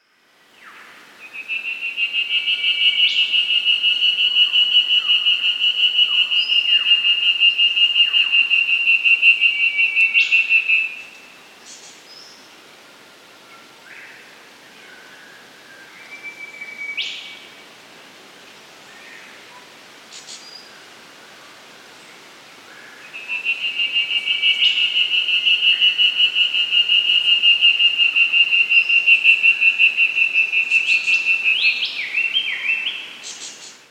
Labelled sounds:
Common Cicadabird (Edolisoma tenuirostre)
- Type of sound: song
- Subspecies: tenuirostre
- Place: Barrington Tops, New South Wales, Australia
- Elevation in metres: 1400
- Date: 2014-11-03 09:00